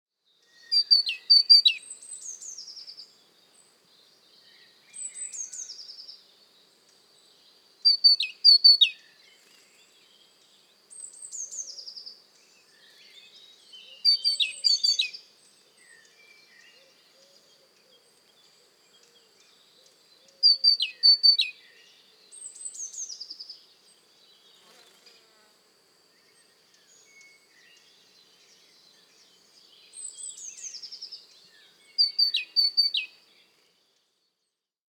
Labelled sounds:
Great Tit (Parus major)
- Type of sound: song
- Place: Saint-Jean, Cordes-sur-Ciel, Tarn, Occitanie, France
- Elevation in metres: 220
- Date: 2024-04-13 11:05